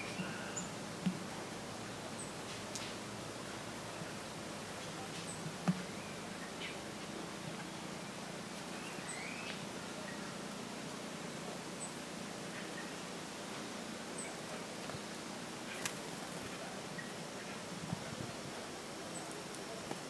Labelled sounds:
Yucatan Woodpecker (Melanerpes pygmaeus)
- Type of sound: call